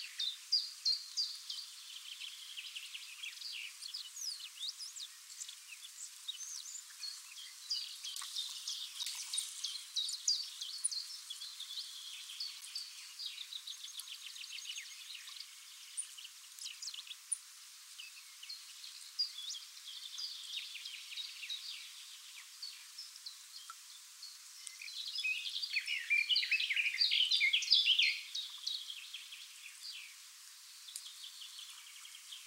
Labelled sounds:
Garden Warbler (Sylvia borin)
- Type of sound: song